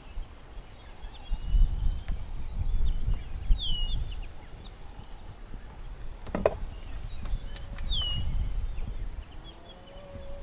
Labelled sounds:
Rufous-naped Lark (Mirafra africana)
- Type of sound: call